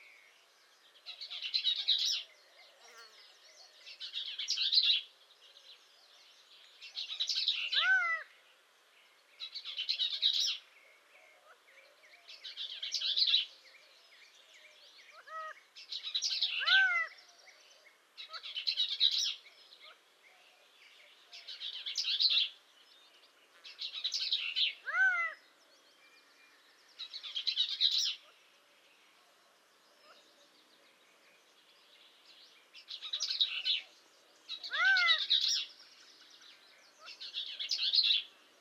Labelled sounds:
Bell's Vireo (Vireo bellii)
- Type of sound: song